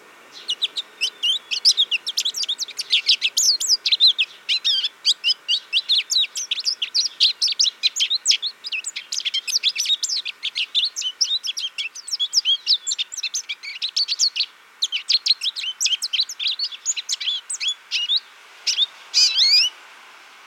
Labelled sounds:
American Goldfinch (Spinus tristis)
- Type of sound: song